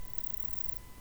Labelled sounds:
Antaxius pedestris
- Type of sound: calling song
- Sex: male
- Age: adult
- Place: Drome, Eyzahut, 2013-08-31 loc.1, France
- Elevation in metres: 733
- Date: 2013-09-02 1:42
- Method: studio recording
- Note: DNA C12